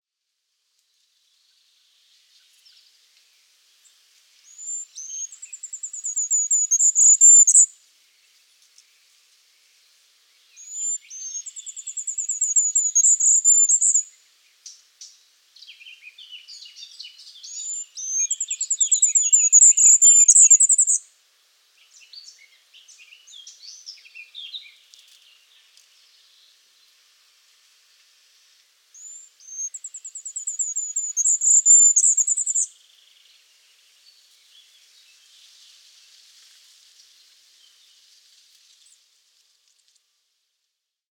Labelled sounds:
Madeira Firecrest (Regulus madeirensis)
- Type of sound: song
- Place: Santo da Serra T-77 (near Santo António da Serra), Madeira, Portugal
- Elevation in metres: 700
- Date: 2022-07-16 10:30